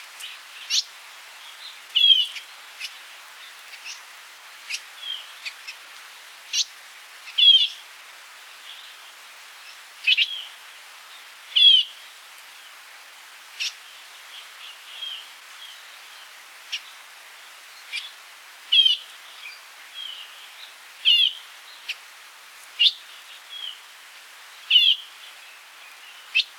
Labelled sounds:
Stripe-throated Yuhina (Yuhina gularis)
- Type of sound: call